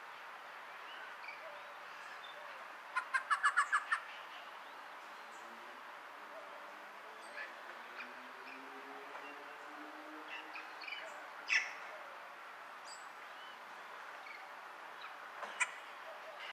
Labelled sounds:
Clay-colored Thrush (Turdus grayi)
- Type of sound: call